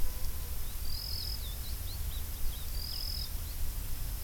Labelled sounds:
Plumbeous Seedeater (Sporophila plumbea)
- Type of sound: song
- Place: Parque Nacional Serra da Canastra, São Roque de Minas, MG, Brazil
- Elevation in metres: 1100
- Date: 2017-02-27 18:00
- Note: Recorder: Songmeter SM2+ / Microphone: SMX-II / Amplified by factor 12.0 with Raven Pro 1.6 software. Data used in the recorder's undergraduate thesis. Universidade Federal do Rio Grande do Norte, Brazil. Part of the sound collection of the Laboratory of Bioacoustics (LaB), UFRN, Brazil